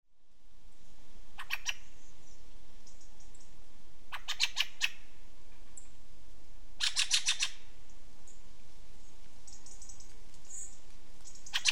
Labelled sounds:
Fieldfare (Turdus pilaris)
- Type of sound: call
- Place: Akcja Siemianowka Bird Ringing Station (near Siemianowka), Podlaskie Voivodeship, Poland
- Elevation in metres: 150
- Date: 2020-10-18 05:00